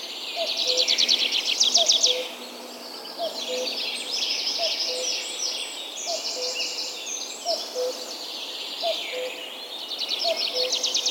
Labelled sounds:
Tree Pipit (Anthus trivialis)
- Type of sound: song